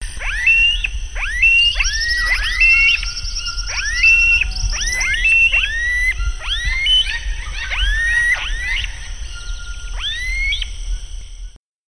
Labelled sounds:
Smooth-billed Ani (Crotophaga ani)
- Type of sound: song
- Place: BDFFP, Amazonas state, Brazil
- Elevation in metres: 110